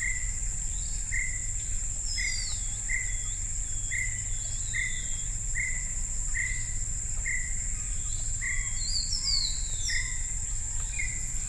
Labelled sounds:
Green Iora (Aegithina viridissima)
- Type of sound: song